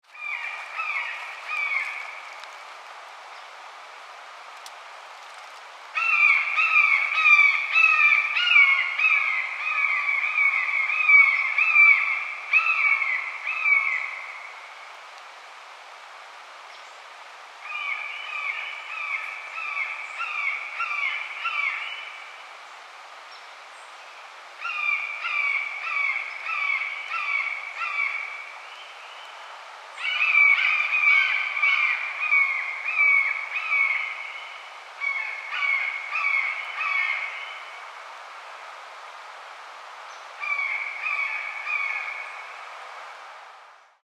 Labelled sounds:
Red-shouldered Hawk (Buteo lineatus)
- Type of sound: call, duet
- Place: Washington Township (near Long Valley), Morris County, New Jersey, United States
- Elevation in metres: 300
- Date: 2021-01-14 13:10
- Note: An iPhone 11 was used for the recording. A low cut filter and a high cut filter were both used (Fabfilter Pro-Q 3 in Logic Pro 10.6.1). The gain was increased as the recording was taken from an unknown distance. The hawks were not seen. The habitat the birds were in was deciduous woodland although I was standing next to a mature planted conifer grove